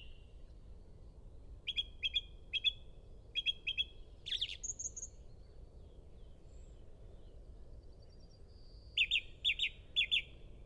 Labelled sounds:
Song Thrush (Turdus philomelos)
- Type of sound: song